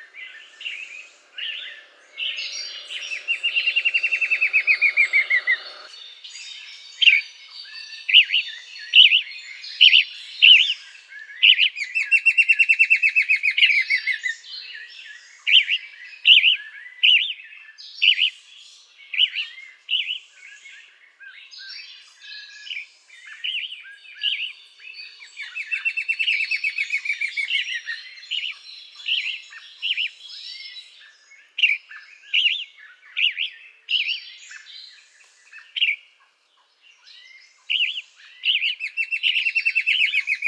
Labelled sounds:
Ivory-billed Woodcreeper (Xiphorhynchus flavigaster)
- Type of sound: song